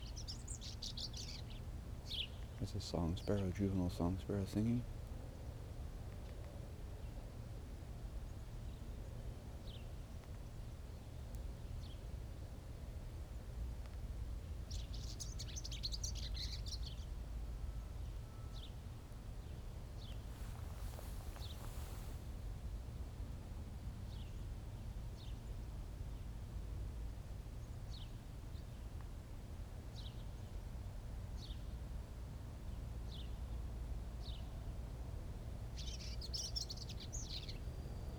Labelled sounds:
Song Sparrow (Melospiza melodia)
- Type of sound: song
- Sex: male
- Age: juvenile
- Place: Arcata, Humboldt County, California, United States
- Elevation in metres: 10
- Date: 2015-07-13 07:37